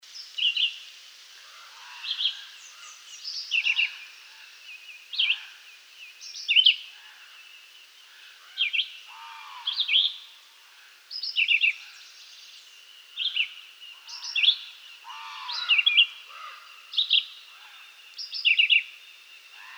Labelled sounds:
Red-eyed Vireo (Vireo olivaceus)
- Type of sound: song
- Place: near Del Rio, near Chetwynd, British Columbia, Canada
- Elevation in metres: 700
- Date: 2014-06-18 20:24
- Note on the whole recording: Individual No 1, 2nd recording of it